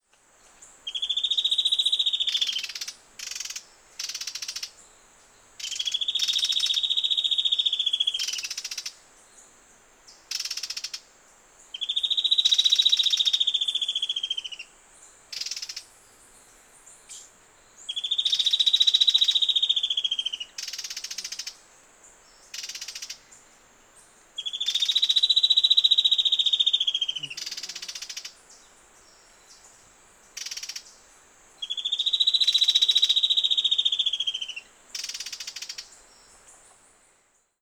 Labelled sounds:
Spot-winged Antbird (Myrmelastes leucostigma)
- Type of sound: song
- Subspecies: subplumbeus
- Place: Arutam community, Ecuador
- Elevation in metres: 950
- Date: 2015-02-13 12:00
- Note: With a pair of noisy White-breasted Wood-Wrens alarming. Both species in the forest, at the edge of a clearing (garden). Sennheiser ME66 + K6 + FEL 3.5 MX + Sony PCM-M10; fade in/out with Audacity